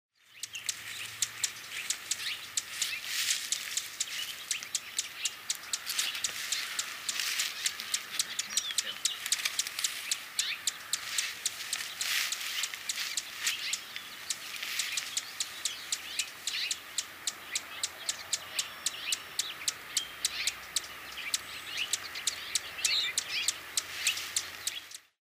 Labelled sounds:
Violet-crowned Hummingbird (Leucolia violiceps)
- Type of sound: call
- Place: bird feeders, Patagonia, Santa Cruz County, Arizona, United States
- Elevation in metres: 1200
- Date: 2012-02-09 15:44
- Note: a couple of Violet-crowned Hummingbirds were interacting, one heard here